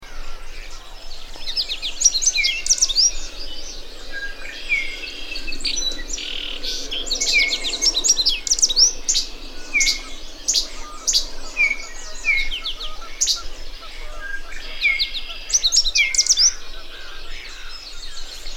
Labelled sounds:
American Goldfinch (Spinus tristis)
- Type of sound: call, song
- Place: 3 km south of Fishing Lake, SK, Canada
- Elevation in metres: 3
- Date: 2013-05-28 05:42